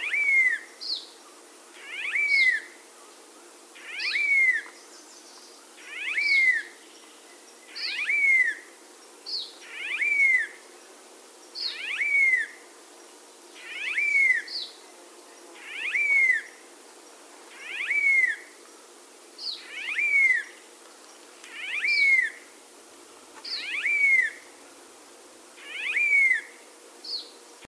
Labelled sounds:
Chestnut-sided Shrike-Vireo (Vireolanius melitophrys)
- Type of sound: song